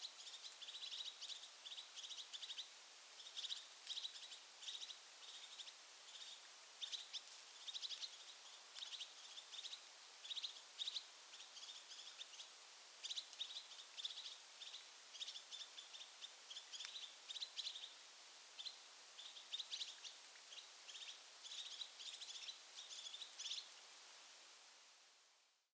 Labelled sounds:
European Crested Tit (Lophophanes cristatus)
- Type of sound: call